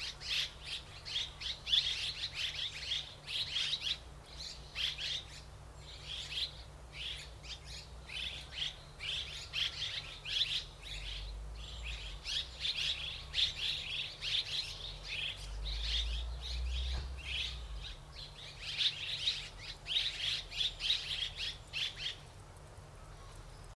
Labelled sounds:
Red-rumped Swallow (Cecropis daurica)